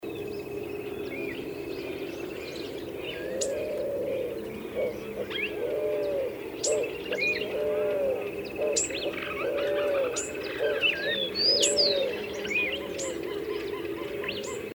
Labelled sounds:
Spot-winged Pigeon (Patagioenas maculosa)
- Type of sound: song
- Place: Barra do Quaraí, Brazil
- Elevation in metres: 70
- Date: 2004-08-27 07:33